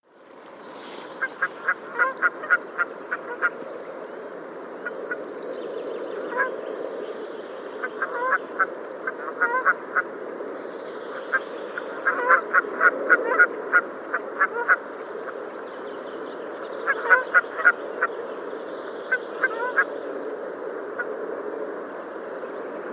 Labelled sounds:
Canada Goose (Branta canadensis)
- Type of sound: call
- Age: adult
- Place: Sandemar, Sweden
- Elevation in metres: 1
- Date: 2021-04-08 09:30